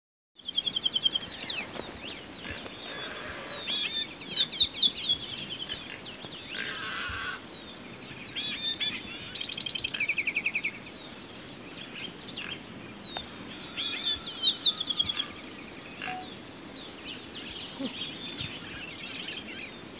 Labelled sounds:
Black-and-white Seedeater (Sporophila luctuosa)
- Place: Bosques de Kiuñalla, Huanipaca, Apurimac, Peru
- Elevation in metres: 2900
- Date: 2022-03-05 07:30
- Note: Sobre espigas de maíz en una chacra con presencia de cerdos y otros animales domesticados